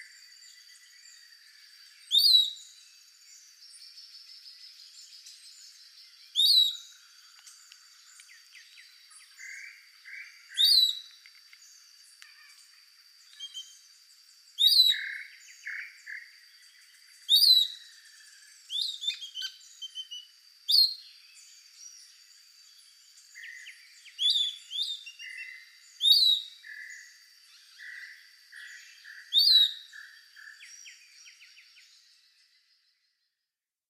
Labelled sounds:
Piratic Flycatcher (Legatus leucophaius)
- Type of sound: call